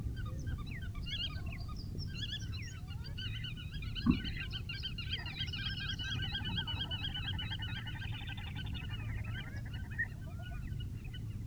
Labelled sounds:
Black-tailed Godwit (Limosa limosa)
- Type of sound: flight call
- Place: Oldzeyte, O'lziit, Ovorkhangai, Mongolia
- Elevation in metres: 1700
- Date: 2023-05-28 21:06